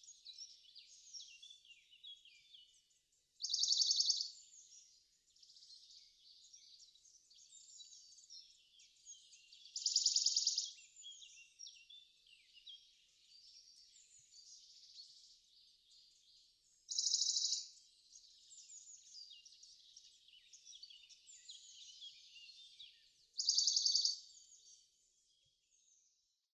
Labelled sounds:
Western Bonelli's Warbler (Phylloscopus bonelli)
- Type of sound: call